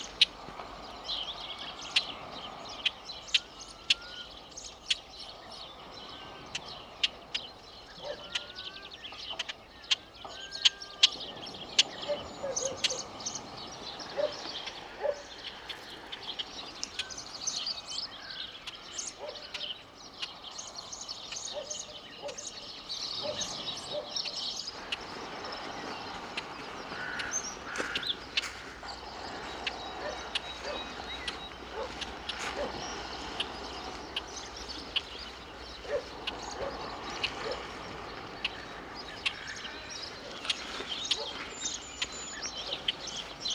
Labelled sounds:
Great Reed Warbler (Acrocephalus arundinaceus)
- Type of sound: call
- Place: Rogliano, Haute-Corse, Corse, France
- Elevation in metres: 0
- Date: 2023-05-03 09:00